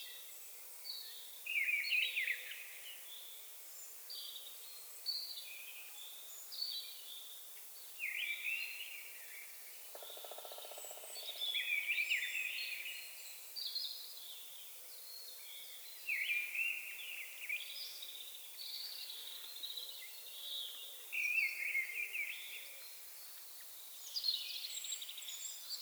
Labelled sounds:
Mistle Thrush (Turdus viscivorus)
- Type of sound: song